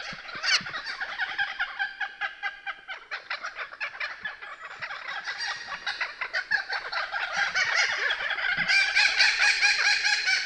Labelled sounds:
Thick-billed Parrot (Rhynchopsitta pachyrhyncha)
- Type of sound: call